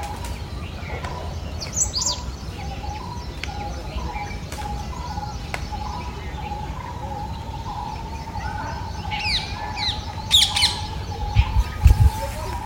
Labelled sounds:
Tytler's Leaf Warbler (Phylloscopus tytleri)
- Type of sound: song